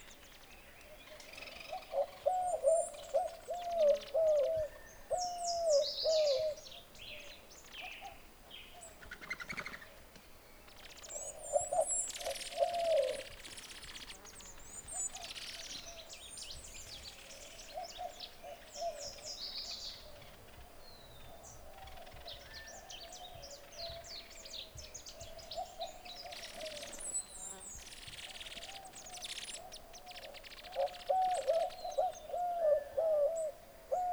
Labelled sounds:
Rufous-crowned Sparrow (Aimophila ruficeps)
- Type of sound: call